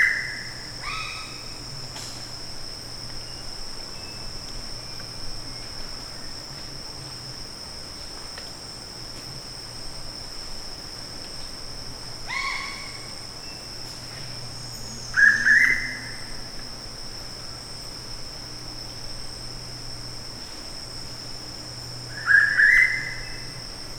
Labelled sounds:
Hooded Pitta (Pitta sordida)
- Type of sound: song